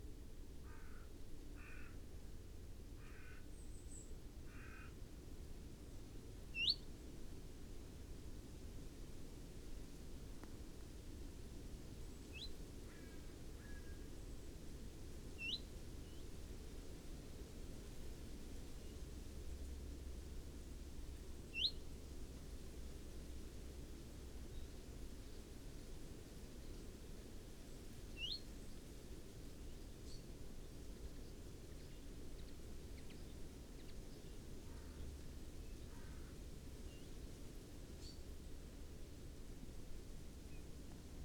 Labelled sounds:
Willow Warbler (Phylloscopus trochilus)
- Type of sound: call
- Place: Ryedale District (near West Heslerton), North Yorkshire, England, United Kingdom
- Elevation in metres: 160
- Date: 2017-08-11 07:04